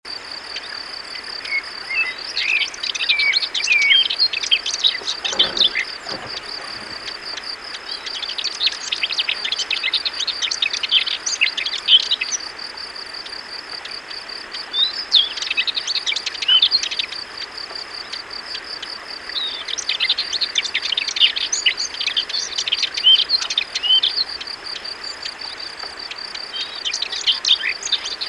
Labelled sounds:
Eastern Subalpine Warbler (Curruca cantillans)
- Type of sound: call, song
- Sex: male
- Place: Vreia de Jales, Vila Pouca de Aguiar, Vila Real, Portugal
- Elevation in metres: 700
- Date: 2016-06-13 09:00